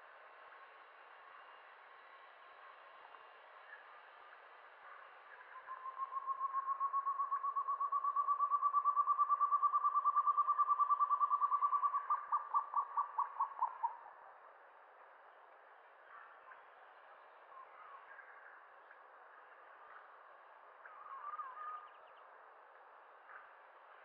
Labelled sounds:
Short-tailed Antthrush (Chamaeza campanisona)
- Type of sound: song